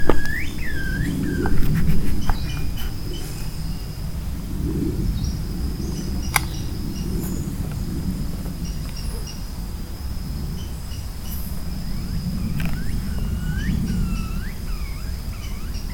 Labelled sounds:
Northern Barred Woodcreeper (Dendrocolaptes sanctithomae)
- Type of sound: masl approx song
- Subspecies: sanctithomae
- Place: El Copal Reserve, Costa Rica
- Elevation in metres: 1000
- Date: 2020-03-12 09:30